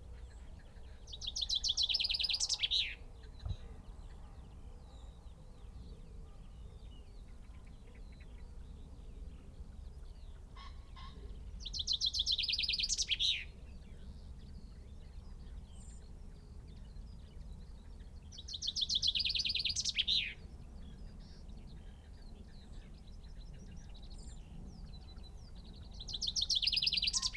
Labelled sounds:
Common Chaffinch (Fringilla coelebs)
- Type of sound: song